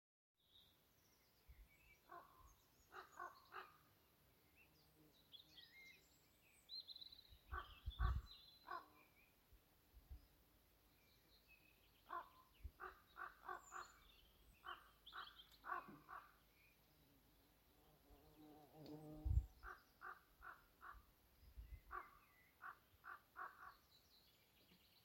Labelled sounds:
Northern Raven (Corvus corax)
- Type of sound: flight call
- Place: San Giovanni in Fiore, Province of Cosenza, Calabria, Italy
- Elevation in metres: 700
- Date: 2021-04-11 15:59